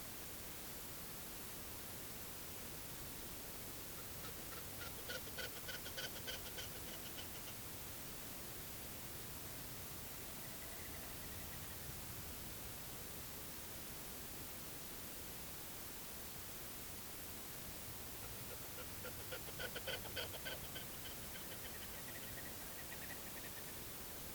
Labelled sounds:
Magellanic Snipe (Gallinago magellanica)